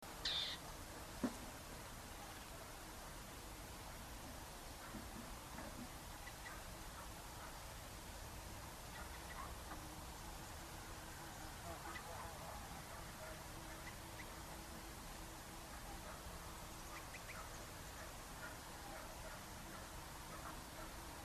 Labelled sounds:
Dartford Warbler (Curruca undata)
- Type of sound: call
- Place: Sete Fontes, São Victor (near Braga) Braga, Portugal
- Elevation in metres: 220
- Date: 2018-05-09 10:08